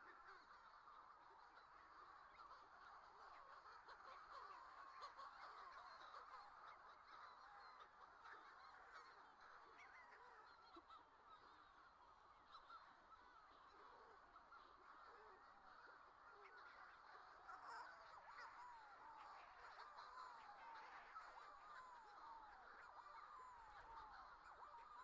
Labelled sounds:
Manx Shearwater (Puffinus puffinus)